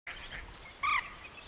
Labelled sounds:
Common Moorhen (Gallinula chloropus)
- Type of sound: call
- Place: brazo del este, sevilla, andalucía, Spain
- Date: 2015-10-14
- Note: El ecosistema consiste en un conjunto de tablas de cultivo de arroz junto con su complejo sistema de canales de irrigación. Éstos están provistos de un buen manto de vegetación riparia pero la desecación cada vez más frecuente del lugar así como el sobrepastoreo están haciendo que el eneal sea sustituído por tarajal. Además quedan algunas zonas áridas y algunos restos de mantos de almajo